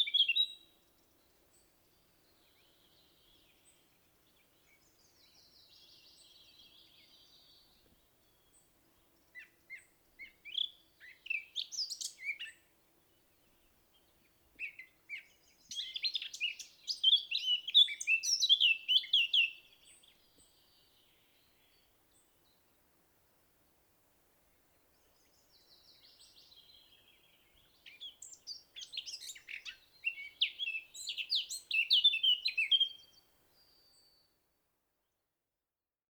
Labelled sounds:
Eurasian Blackcap (Sylvia atricapilla)
- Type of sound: song